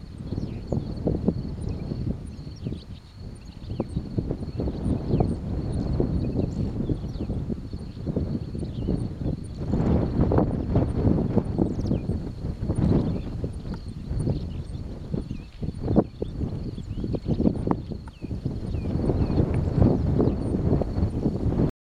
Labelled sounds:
Whinchat (Saxicola rubetra)
- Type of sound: song